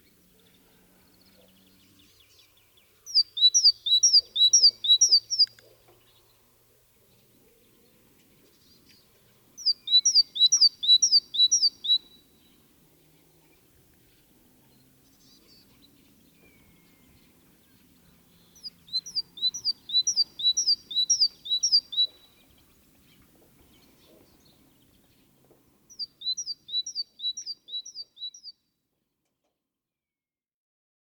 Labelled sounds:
Great Tit (Parus major)
- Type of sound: song